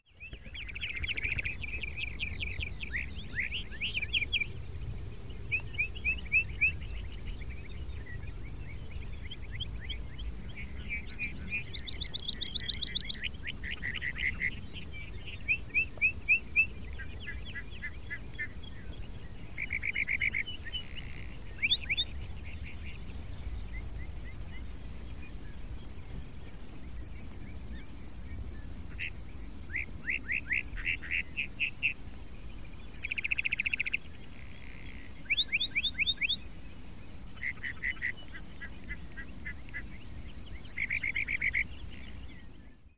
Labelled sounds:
Lark Bunting (Calamospiza melanocorys)
- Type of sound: song
- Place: CR J & CR 22, Cheyenne County, Colorado, United States
- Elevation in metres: 1300
- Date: 2016-05-10 09:41
- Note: Three birds were singing from a fence line. Birds were actively larking over a grassy field